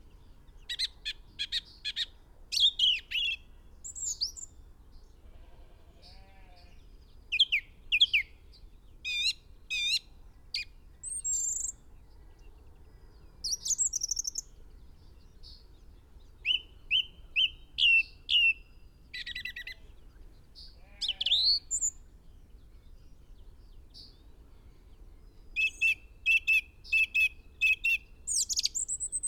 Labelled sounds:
Song Thrush (Turdus philomelos)
- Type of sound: song